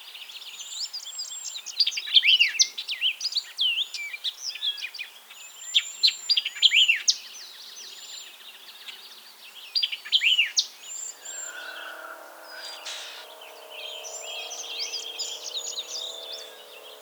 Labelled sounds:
White-eyed Vireo (Vireo griseus)
- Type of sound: song